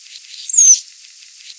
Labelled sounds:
Red-throated Pipit (Anthus cervinus)
- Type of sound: call, flight call
- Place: Vic-la-Gardiole, Hérault, Occitanie, France
- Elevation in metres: 0
- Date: 2017-05-01 09:00